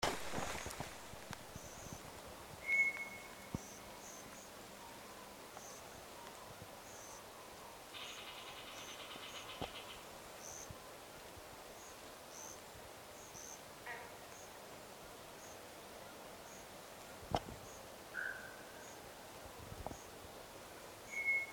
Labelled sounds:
Yellow-breasted Chat (Icteria virens)
- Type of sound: call
- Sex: male
- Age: adult
- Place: Milford Neck, Kent County, Delaware, United States
- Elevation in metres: 0
- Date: 2021-06-17 22:30
- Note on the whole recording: Nocturnal Long-distance calls from across a shrub swamp. Ethereal. No modification. Moonless night